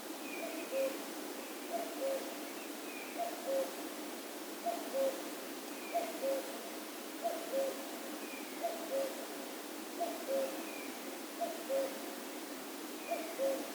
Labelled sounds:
Common Cuckoo (Cuculus canorus)
- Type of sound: song